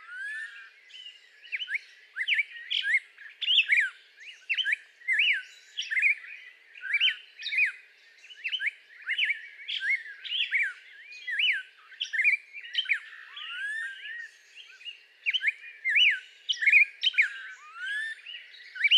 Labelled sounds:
Yellow Grosbeak (Pheucticus chrysopeplus)
- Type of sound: song